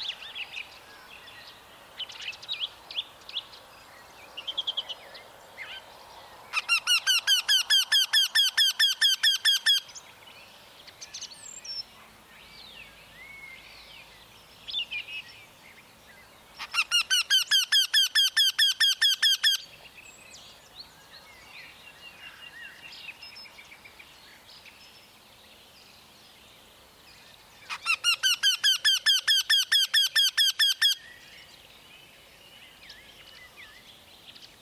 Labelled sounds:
Eurasian Wryneck (Jynx torquilla)
- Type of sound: song